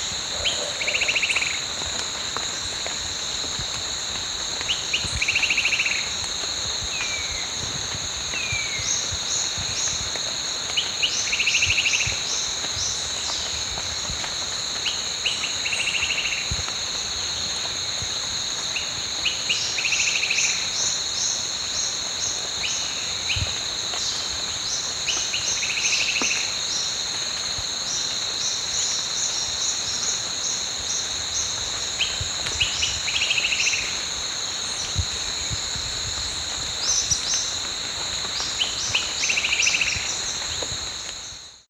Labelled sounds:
Brown-rumped Foliage-gleaner (Automolus melanopezus)
- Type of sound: song